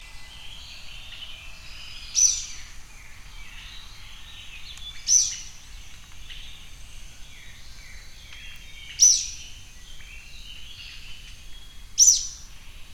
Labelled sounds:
Scaly-throated Foliage-gleaner (Anabacerthia variegaticeps)
- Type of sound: call
- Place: Valle Nacional road, Oaxaca, Mexico
- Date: 2003-04-16 08:45
- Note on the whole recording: ID certainty 100%. (Archiv. tape 168 side A track 27 seq. A)